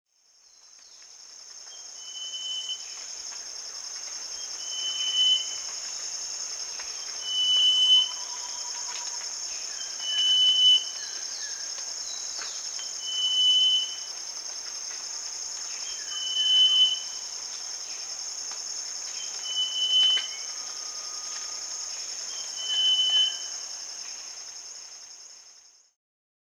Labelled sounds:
Rufous-winged Philentoma (Philentoma pyrhoptera)
- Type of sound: song
- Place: Danum Valley, Sabah, Borneo, Malaysia
- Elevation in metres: 240